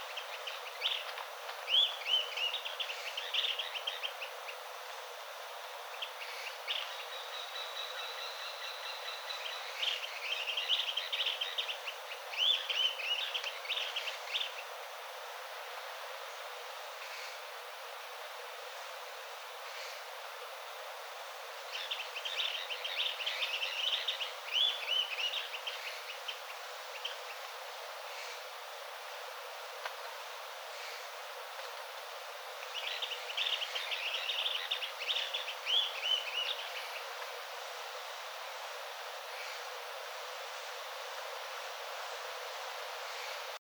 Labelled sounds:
Yungas Tyrannulet (Phyllomyias weedeni)